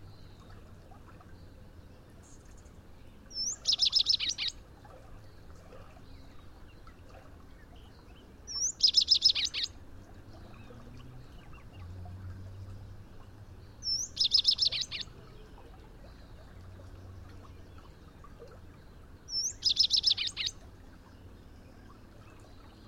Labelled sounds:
Oaxaca Sparrow (Aimophila notosticta)
- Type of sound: song